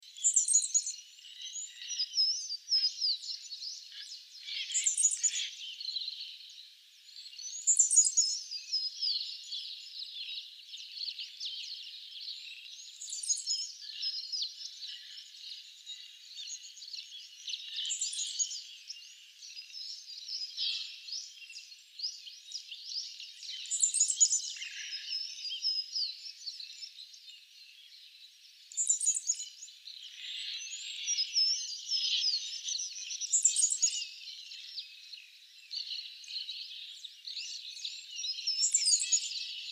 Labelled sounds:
Dull-colored Grassquit (Asemospiza obscura)
- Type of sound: song
- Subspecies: obscura
- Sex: male
- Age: adult
- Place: Reserva Paraba Frente Roja (Armonia), Departamento de Cochabamba, Bolivia
- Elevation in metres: 1500
- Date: 2021-11-20 05:33
- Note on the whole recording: singing from 2 m up on top of an isolated Prosopis